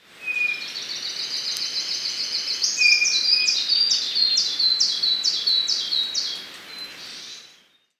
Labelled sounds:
Large Scrubwren (Sericornis nouhuysi)
- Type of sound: song
- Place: near Kumul Lodge, Enga province, Papua New Guinea
- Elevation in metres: 2400
- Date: 2012-07-24 09:30
- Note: Higher pitched song - not the lower freq whistled notes